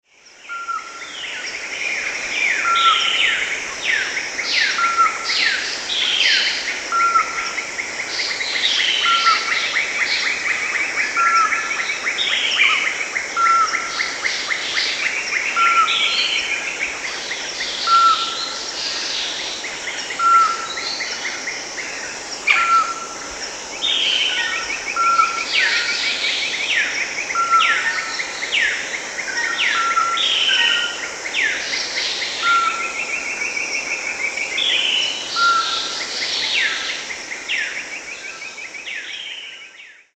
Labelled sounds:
Red-vented Barbet (Psilopogon lagrandieri)
- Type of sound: song
- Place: Cat Tien National Park, Cochinchina, Vietnam
- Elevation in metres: 370
- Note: second song